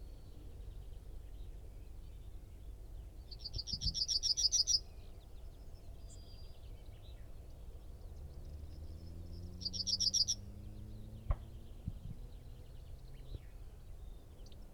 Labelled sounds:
Yellowhammer (Emberiza citrinella)
- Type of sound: song